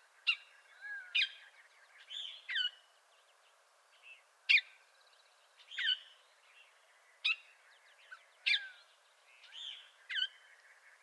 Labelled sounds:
Bullock's Oriole (Icterus bullockii)
- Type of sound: dawn calling